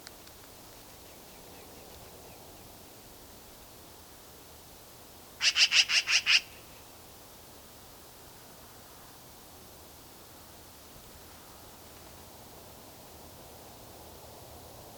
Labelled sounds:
Black-billed Magpie (Pica hudsonia)
- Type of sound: call
- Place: Forest Vale Cementery, Helena, Lewis and Clark County, Montana, United States
- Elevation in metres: 1100
- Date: 2017-03-11 14:43